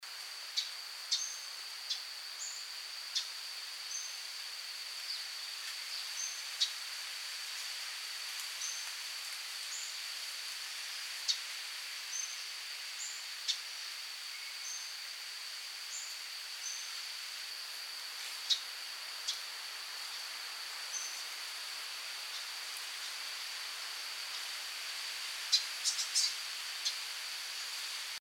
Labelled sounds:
Vogelkop Scrubwren (Aethomyias rufescens)
- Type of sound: call
- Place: Menyambouw, Manokwari Regency, West Papua, Indonesia
- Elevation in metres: 1000
- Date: 2018-11-18 10:20
- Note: Two birds feeding in a tree